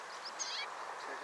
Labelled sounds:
Brambling (Fringilla montifringilla)
- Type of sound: flight call
- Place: Biscarrosse, Landes, Nouvelle-Aquitaine, France
- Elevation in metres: 20
- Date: 2019-10-27 08:00